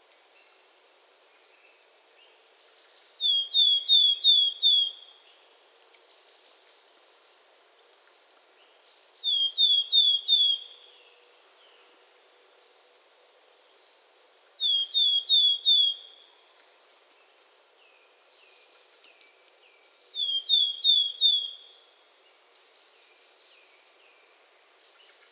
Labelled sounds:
Willow Tit (Poecile montanus)
- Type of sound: song